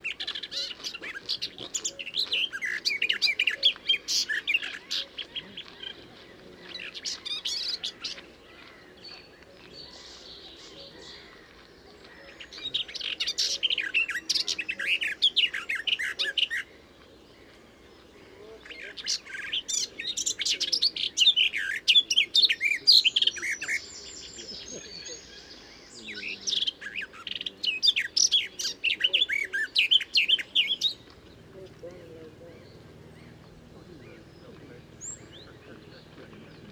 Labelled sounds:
Garden Warbler (Sylvia borin)
- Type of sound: song
- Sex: male
- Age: adult
- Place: RSPB Ham Wall, Somerset, England, United Kingdom
- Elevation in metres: 0
- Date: 2023-05-17 13:00
- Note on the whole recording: Normalised to -3db